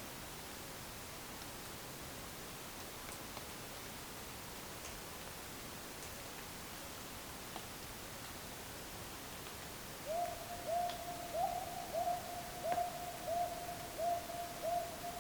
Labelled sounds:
Northern Boobook (Ninox japonica)
- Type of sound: song